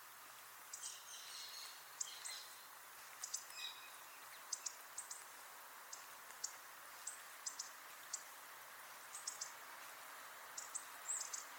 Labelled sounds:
Hawfinch (Coccothraustes coccothraustes)
- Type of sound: call, flight call
- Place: Langgewann, Heidelberg, Baden-Württemberg, DE, Germany
- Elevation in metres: 110
- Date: 2021-11-19 14:04